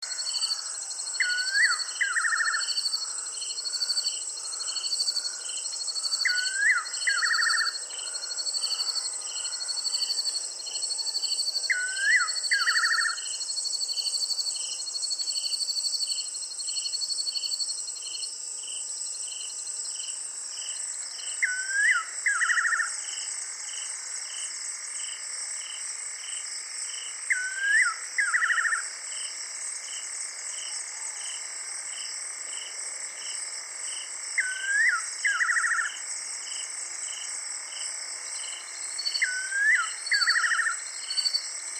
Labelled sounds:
Black-shouldered Nightjar (Caprimulgus nigriscapularis)
- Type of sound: song
- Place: Hans Botel Cottage, Ghana
- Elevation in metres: 100
- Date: 2010-04-07